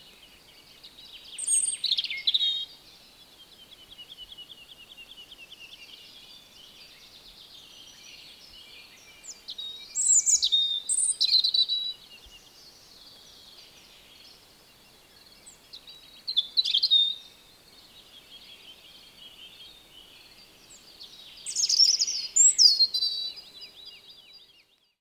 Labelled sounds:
European Robin (Erithacus rubecula)
- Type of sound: song